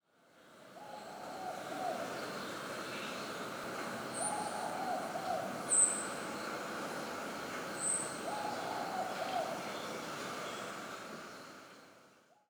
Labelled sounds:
Eyebrowed Thrush (Turdus obscurus)
- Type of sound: call
- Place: Tianlin Community, Shanghai, China
- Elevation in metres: 10
- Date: 2022-10-09 08:47